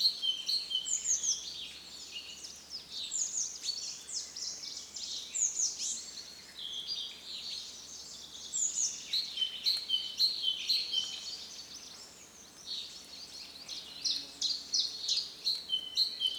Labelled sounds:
Great Tit (Parus major)
- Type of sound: song